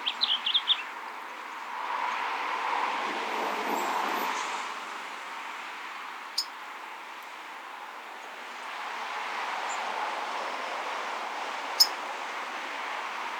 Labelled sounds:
Blue Grosbeak (Passerina caerulea)